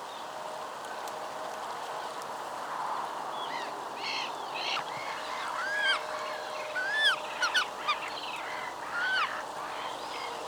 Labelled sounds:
Horned Grebe (Podiceps auritus)